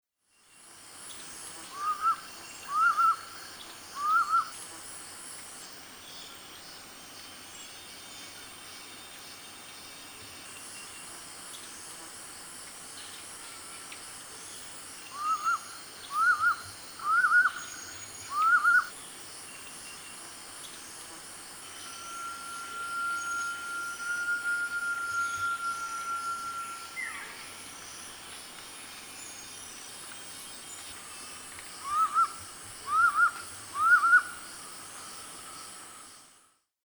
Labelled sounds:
Collared Puffbird (Bucco capensis)
- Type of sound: song
- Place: Cristalino Jungle Lodge, MT, Brazil
- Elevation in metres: 200
- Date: 2011-09-18 17:40
- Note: In response to playback. Found in bamboo-y forest first heard giving trogon-like call. God-awful nunbirds edited out